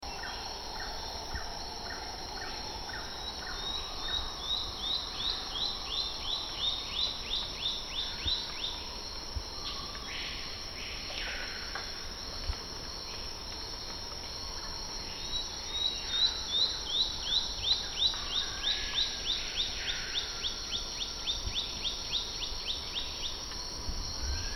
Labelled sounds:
Plain-throated Antwren (Isleria hauxwelli)
- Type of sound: song
- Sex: male
- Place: Machadinho d'Oeste, Rondônia, Brazil
- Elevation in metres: 90
- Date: 2014-02-08 10:00